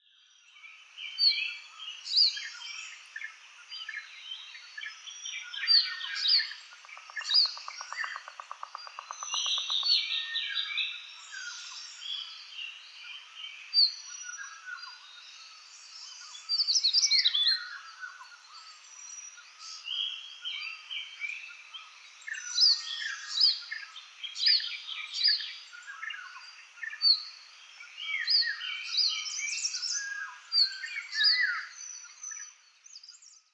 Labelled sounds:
Grey Bush Chat (Saxicola ferreus)
- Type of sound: call
- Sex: male
- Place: Yot Nam Mo-Tor Sip, forest east of Ban Namngart, Xiangkhouang, Laos
- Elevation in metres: 1700
- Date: 2023-02-13 08:00